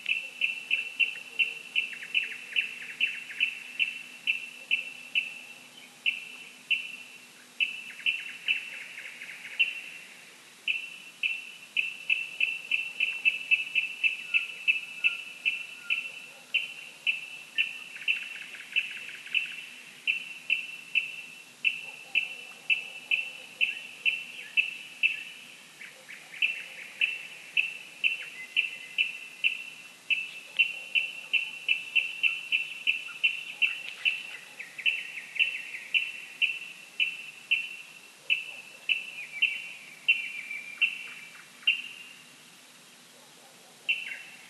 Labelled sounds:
Water Rail (Rallus aquaticus)
- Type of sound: song